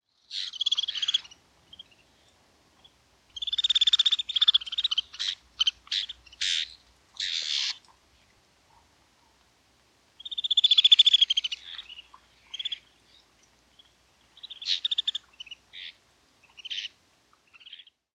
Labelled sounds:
Snow Bunting (Plectrophenax nivalis)
- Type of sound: call
- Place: Bådahällan, Umeå Municipality, Västerbotten County, Sweden
- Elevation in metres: 0
- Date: 2023-04-01 08:00